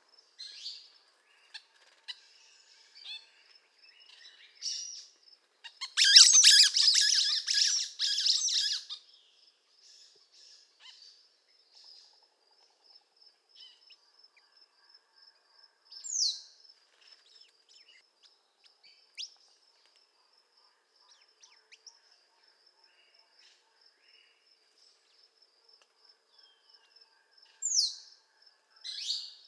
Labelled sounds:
Rose-throated Becard (Pachyramphus aglaiae)
- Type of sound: call